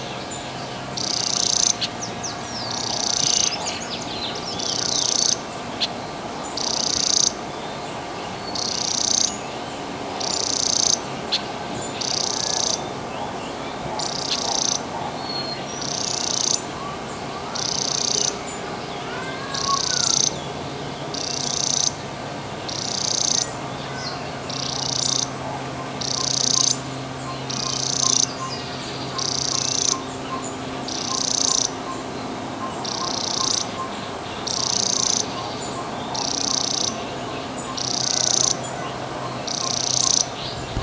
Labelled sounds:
Winding Cisticola (Cisticola marginatus)
- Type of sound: song
- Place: Langata (near Nairobi), Kibera, Nairobi County, Kenya
- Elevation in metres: 1800
- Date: 2023-06-14 08:00